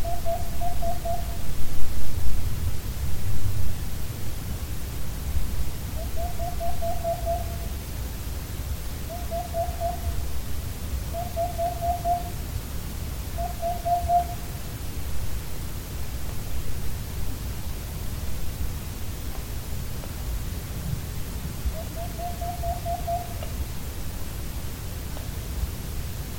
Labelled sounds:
Boreal Owl (Aegolius funereus)